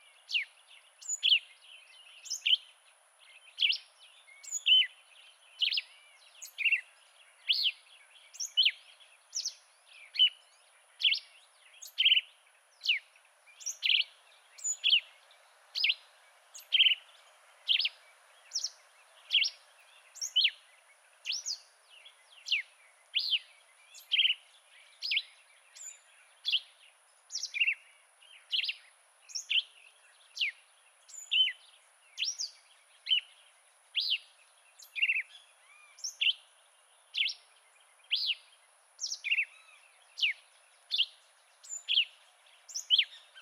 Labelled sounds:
Yellow-green Vireo (Vireo flavoviridis)
- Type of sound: song